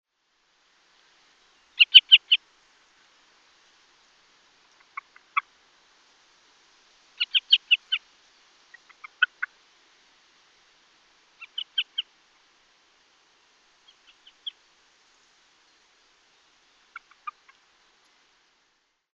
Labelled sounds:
Western Marsh Harrier (Circus aeruginosus)
- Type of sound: alarm call, flight call
- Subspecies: aeruginosus
- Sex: male
- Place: Gmina Leoncin (near Leoncin), nowodworski, mazowieckie, Poland
- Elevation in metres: 70
- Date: 2016-06-09 14:00
- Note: Alarm call on female of White-tailed Eagle